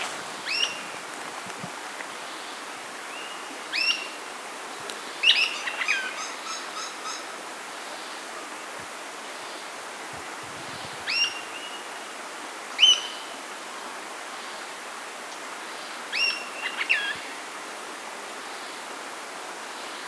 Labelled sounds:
Nutting's Flycatcher (Myiarchus nuttingi)
- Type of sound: call
- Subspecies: inquietus
- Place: Palo Injerto - Reserva Monte Mojino, Sonora, Mexico
- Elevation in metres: 400
- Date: 2014-12-15 07:00
- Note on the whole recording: High pass filter ran and amplified. Tropical deciduous forest with a nearby river (background noise is from the river). Several Nutting's Flycatchers are also calling in the background. Unfamiliar with this "chuckling" call though heard on a couple occasions in this area typically close to dawn